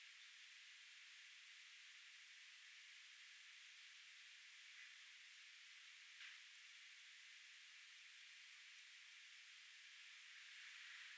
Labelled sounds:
Cream-winged Cinclodes (Cinclodes albiventris)
- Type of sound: call